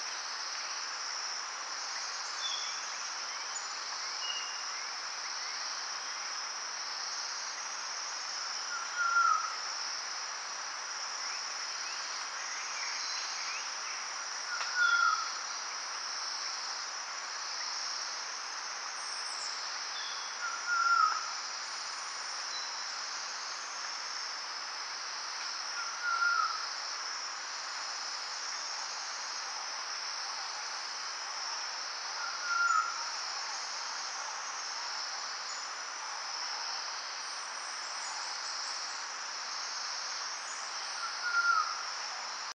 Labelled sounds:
Philippine Oriole (Oriolus steerii)
- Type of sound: song